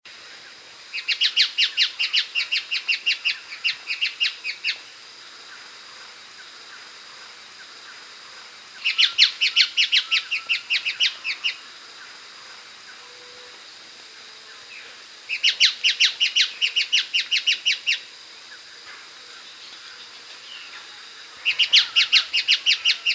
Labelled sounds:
Fuscous Flycatcher (Cnemotriccus fuscatus)
- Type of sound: call
- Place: Rio Pixaim, Poconé, Mato Grosso, Brazil
- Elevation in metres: 120
- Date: 2007-07-09 7:01